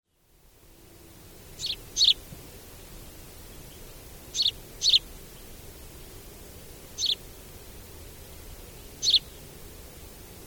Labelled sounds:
House Sparrow (Passer domesticus)
- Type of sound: call, near-nest call
- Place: Tørring Mark, Ry, Skanderborg Municipality, Central Denmark Region, Denmark
- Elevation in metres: 90
- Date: 2003-06-18 17:00